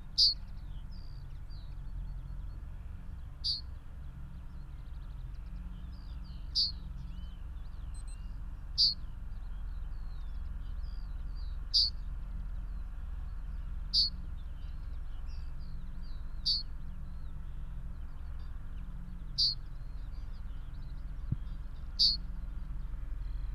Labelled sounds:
Yellowhammer (Emberiza citrinella)
- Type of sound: call